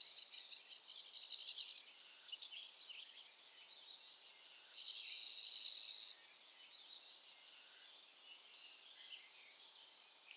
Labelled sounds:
Eurasian Penduline Tit (Remiz pendulinus)
- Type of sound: song